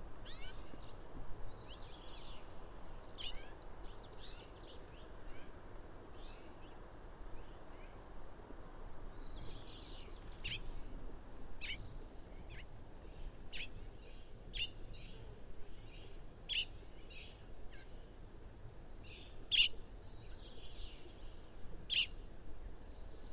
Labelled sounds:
Mongolian Finch (Bucanetes mongolicus)